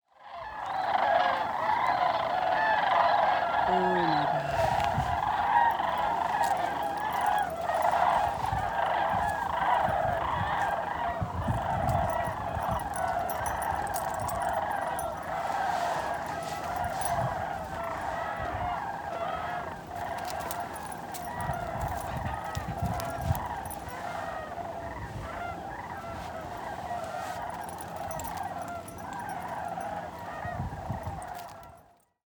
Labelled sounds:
Sandhill Crane (Antigone canadensis)
- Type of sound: call, flight call
- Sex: female, male
- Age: adult
- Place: Lagerman Reservoir, Boulder Cty, Colorado, United States
- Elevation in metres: 1600
- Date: 2022-10-12 18:28
- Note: Natural vocalization of 93 birds circling over the reservoir and finally landing on the NW shoreline. Some birds were obviously juveniles